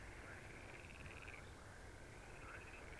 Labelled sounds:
Baillon's Crake (Zapornia pusilla)
- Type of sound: call
- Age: adult
- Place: Arrondissement d'Abbeville (near Noyelles-sur-Mer), Somme, Hauts-de-France, France
- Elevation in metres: 10
- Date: 2021-06-21 00:17